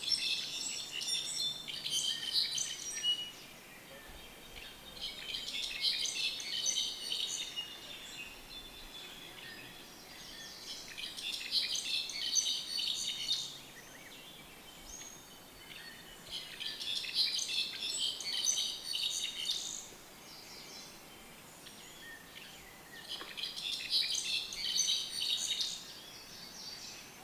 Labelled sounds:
Brown-backed Solitaire (Myadestes occidentalis)
- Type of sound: song